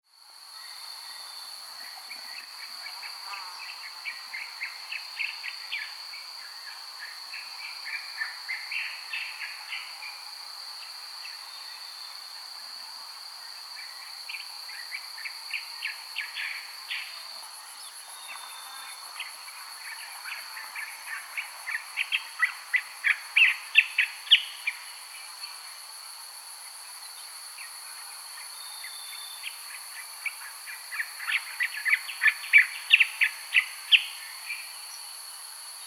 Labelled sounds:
Yellow-whiskered Greenbul (Eurillas latirostris)
- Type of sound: call, song
- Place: Ruhija, Bwindi Impenetrable Forest, Kisoro, Western Region, Uganda
- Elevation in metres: 2400
- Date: 2015-02-25 13:56